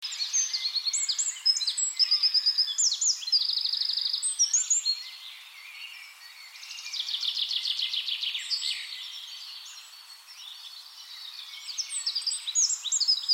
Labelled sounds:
Eurasian Wren (Troglodytes troglodytes)
- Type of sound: song
- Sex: male
- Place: Jerikonmäki, Kirkkonummi, Uusimaa, Finland
- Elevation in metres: 40
- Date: 2015-04-25 06:20